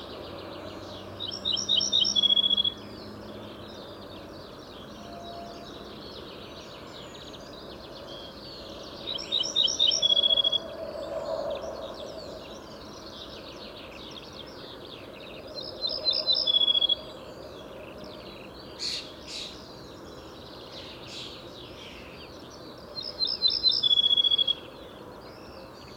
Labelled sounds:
Ortolan Bunting (Emberiza hortulana)
- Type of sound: song